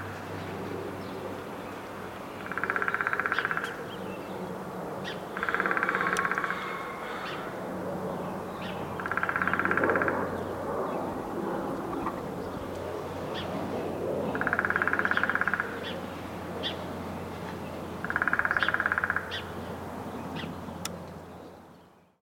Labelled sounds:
Downy Woodpecker (Dryobates pubescens)
- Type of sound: drumming